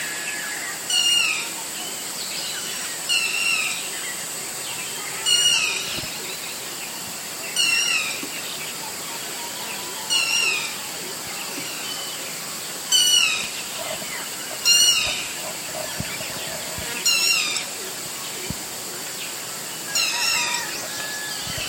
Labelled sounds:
Yellow-wattled Lapwing (Vanellus malabaricus)
- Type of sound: call
- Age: adult
- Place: Pench NP, Seoni, Madhya Pradesh, India
- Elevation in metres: 460
- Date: 2011-05-27 07:00